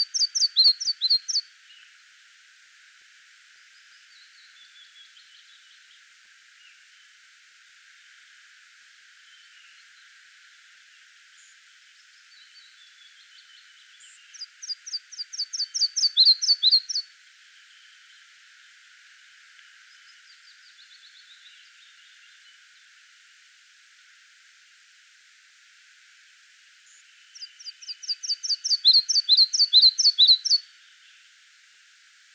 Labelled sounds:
Red-breasted Flycatcher (Ficedula parva)